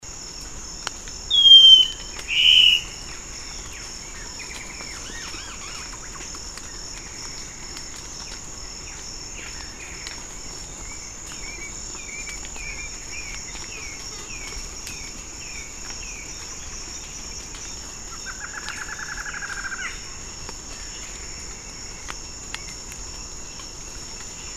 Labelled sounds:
Black-spotted Bare-eye (Phlegopsis nigromaculata)
- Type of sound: song
- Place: Parque Nacional da Amazônia, Brazil
- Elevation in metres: 90
- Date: 2000-11-21 10:56
- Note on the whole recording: transitional forest beside igarapé